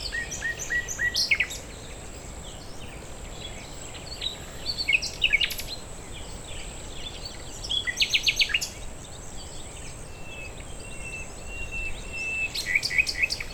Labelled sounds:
Common Nightingale (Luscinia megarhynchos)
- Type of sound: song